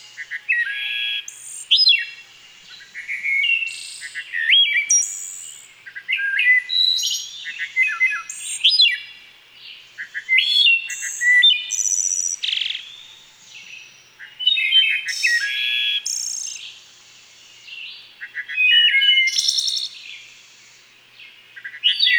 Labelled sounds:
Wood Thrush (Hylocichla mustelina)
- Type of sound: dawn song